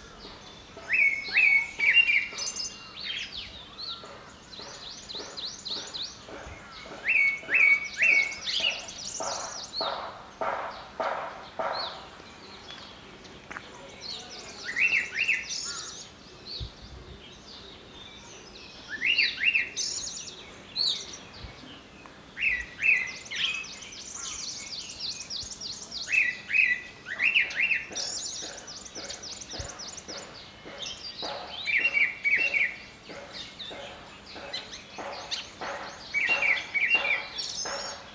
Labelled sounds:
Grey-winged Blackbird (Turdus boulboul)
- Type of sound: song